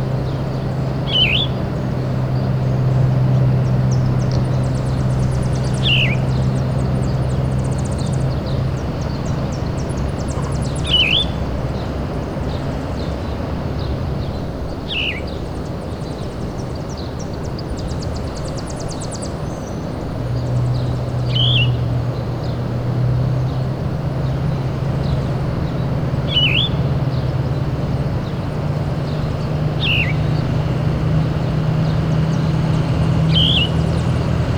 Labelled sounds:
Yellow-throated Vireo (Vireo flavifrons)
- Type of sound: song